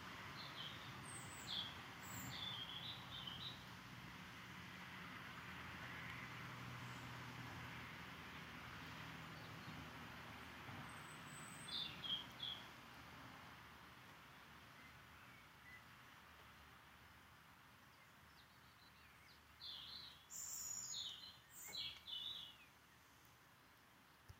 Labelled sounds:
European Robin (Erithacus rubecula)
- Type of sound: song